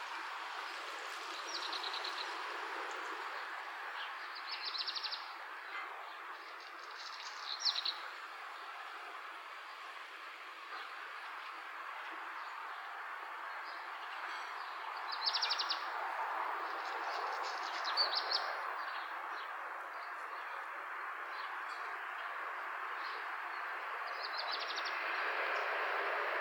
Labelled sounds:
Black Redstart (Phoenicurus ochruros)